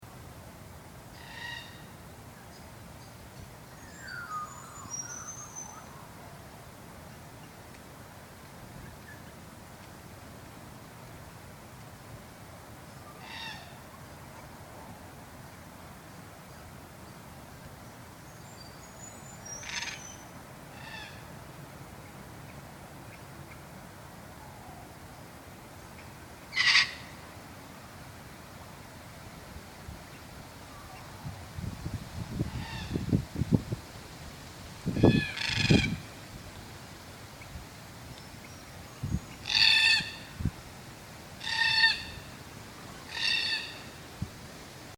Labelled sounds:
Red-tailed Black Cockatoo (Calyptorhynchus banksii)
- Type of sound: call
- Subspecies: naso
- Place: Byford, Western Australia, Australia
- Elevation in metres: 60
- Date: 2012-11-29 08:47
- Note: Birds feeding on marri nuts